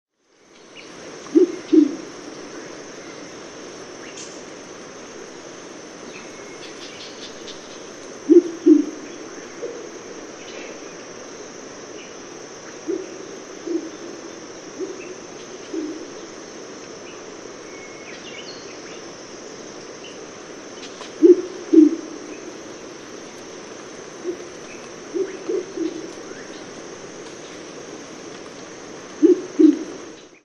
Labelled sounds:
Barking Imperial Pigeon (Ducula latrans)
- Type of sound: song
- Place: Vunisea - Namara Road, Kadavu, Fiji
- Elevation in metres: 100
- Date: 2012-06-28 15:31
- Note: Natural vocalisation. Song and calls from at least two birds sitting in top strata of secondary forest. Recording Equipment: Telinga Pro 7 Stereo Dat Mic, Sound Devices 702